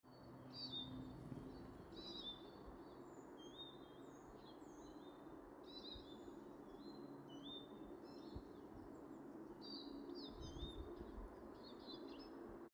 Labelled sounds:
Eurasian Siskin (Spinus spinus)
- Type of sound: call
- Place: Gmina Pszczyna (near Pszczyna), pszczyński, śląskie, Poland
- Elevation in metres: 260
- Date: 2016-02-27 08:00